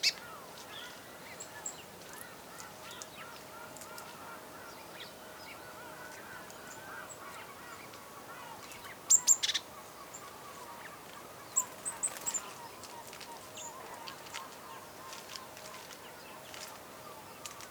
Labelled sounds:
Eurasian Blue Tit (Cyanistes caeruleus)
- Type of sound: call